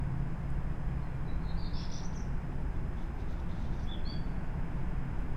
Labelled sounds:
Black Redstart (Phoenicurus ochruros)
- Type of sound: nocturnal flight call
- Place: Dunkerque, Nord, Hauts-de-France, France
- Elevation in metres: 10
- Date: 2023-03-21 22:09